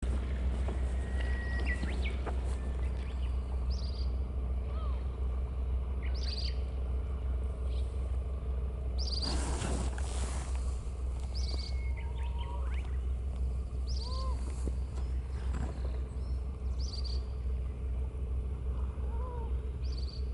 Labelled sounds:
Ashy Minivet (Pericrocotus divaricatus)
- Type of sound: call
- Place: Hegurajima, Wajima, Ishikawa, Japan
- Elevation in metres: 0
- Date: 2018-05-23 04:39
- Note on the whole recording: Early morning fishing boats leaving the harbour